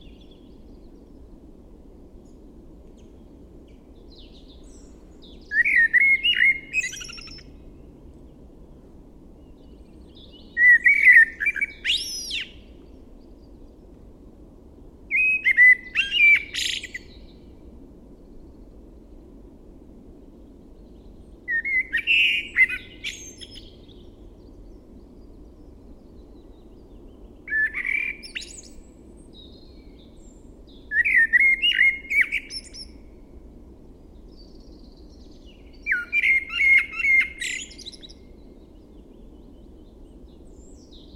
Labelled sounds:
Common Blackbird (Turdus merula)
- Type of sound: song